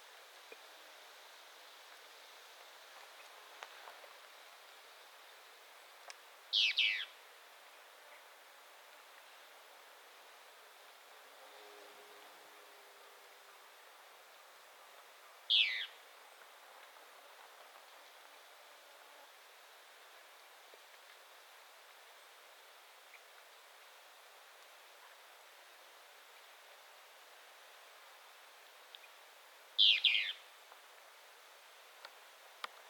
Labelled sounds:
Plain-crested Elaenia (Elaenia cristata)
- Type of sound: call